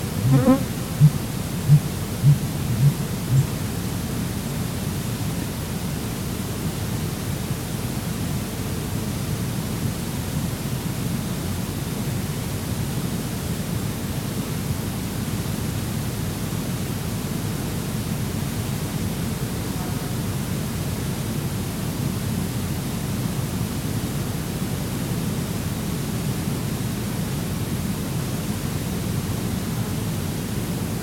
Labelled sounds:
Sooty Grouse (Dendragapus fuliginosus)
- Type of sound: song